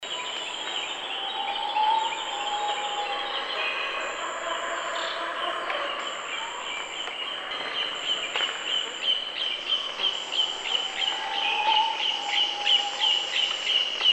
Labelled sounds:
Papuan Pitta (Erythropitta macklotii)
- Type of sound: song
- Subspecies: macklotii
- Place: Kwatu Lodge (clearing location), Ketu River (Elevala River tributary), Western Province, Papua New Guinea
- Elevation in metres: 40
- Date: 2015-07-25 09:58